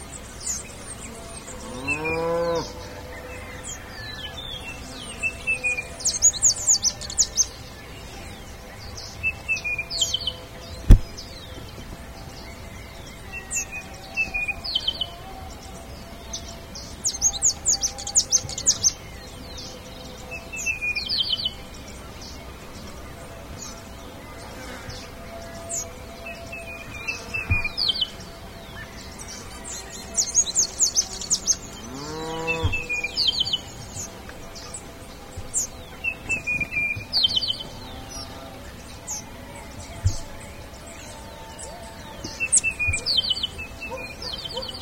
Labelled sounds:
Black-and-white Seedeater (Sporophila luctuosa)
- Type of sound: song